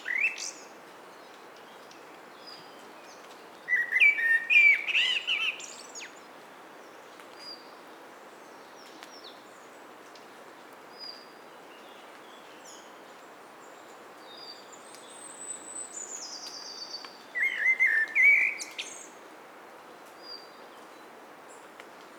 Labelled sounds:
Common Blackbird (Turdus merula)
- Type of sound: song